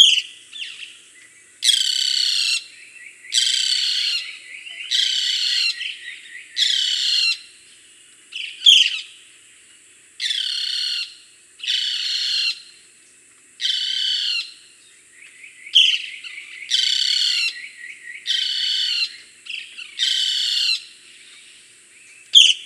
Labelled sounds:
Boat-billed Flycatcher (Megarynchus pitangua)
- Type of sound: call